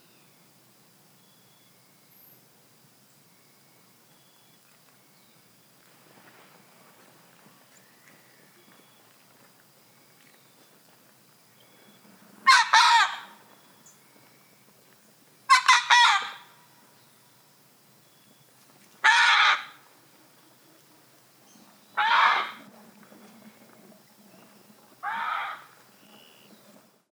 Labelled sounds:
Red-throated Caracara (Ibycter americanus)
- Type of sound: call